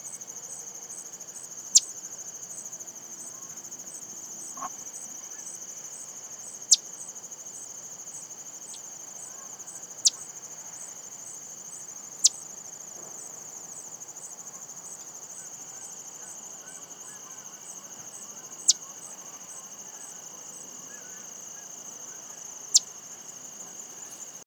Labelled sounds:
Sedge Wren (Cistothorus stellaris)
- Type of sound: call